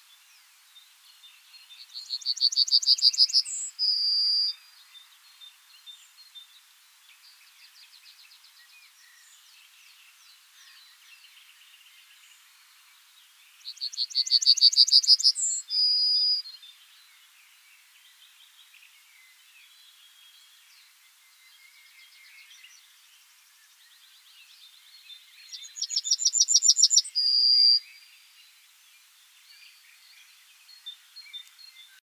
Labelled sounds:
Yellowhammer (Emberiza citrinella)
- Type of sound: song